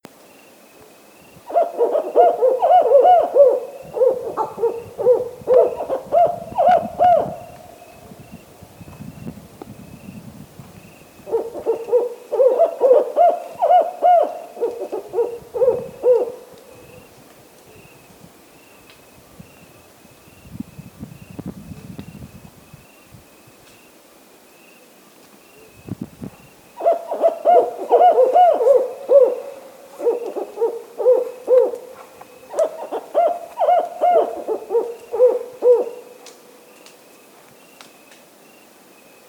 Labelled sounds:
Fulvous Owl (Strix fulvescens)
- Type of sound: duet, song
- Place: Cerro San Felipe, Oaxaca, Mexico
- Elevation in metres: 2750
- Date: 2012-02-21 5:11